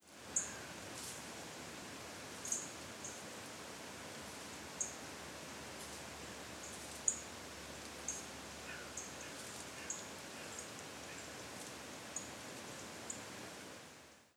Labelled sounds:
Rustic Bunting (Emberiza rustica)
- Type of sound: call
- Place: Sönnerstgrundet, Umeå, Västerbottens län, Sweden
- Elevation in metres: 0
- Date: 2022-08-30 07:00